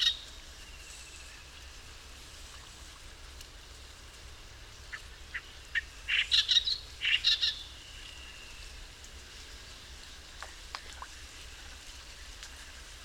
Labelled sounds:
Clamorous Reed Warbler (Acrocephalus stentoreus)
- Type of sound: song